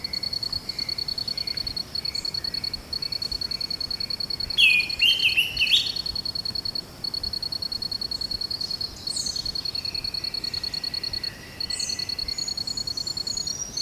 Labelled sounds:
Greenish Schiffornis (Schiffornis virescens)
- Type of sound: song
- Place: Parque Provincial Cruce Caballero, Misiones, Argentina
- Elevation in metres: 650
- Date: 2019-03-24 08:00